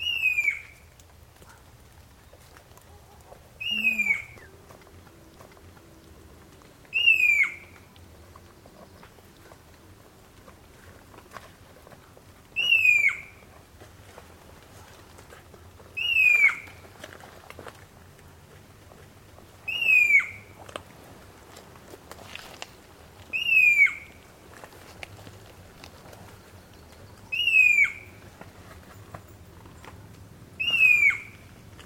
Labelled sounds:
Ocellated Tapaculo (Acropternis orthonyx)
- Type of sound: song